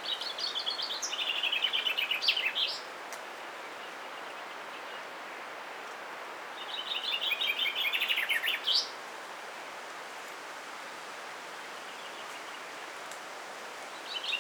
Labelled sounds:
Common Chaffinch (Fringilla coelebs)
- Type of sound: song